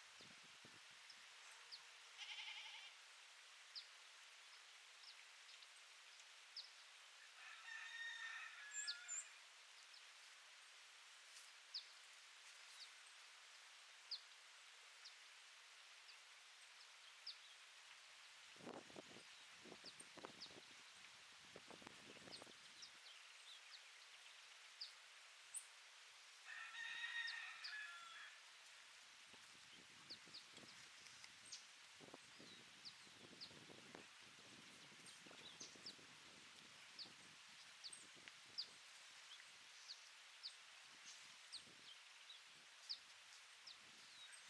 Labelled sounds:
White-throated Tyrannulet (Mecocerculus leucophrys)
- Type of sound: call